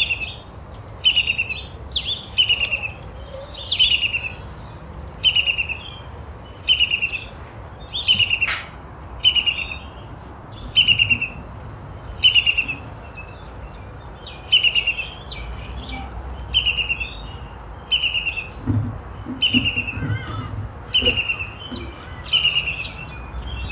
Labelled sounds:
Brown-hooded Kingfisher (Halcyon albiventris)
- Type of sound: call